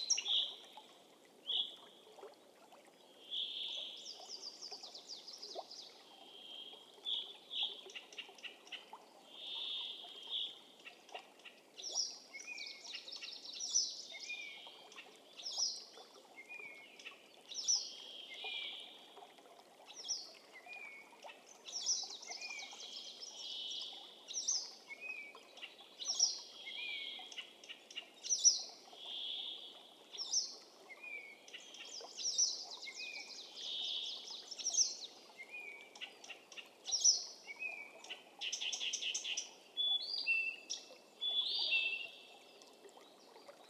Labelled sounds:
Blyth's Reed Warbler (Acrocephalus dumetorum)
- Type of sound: song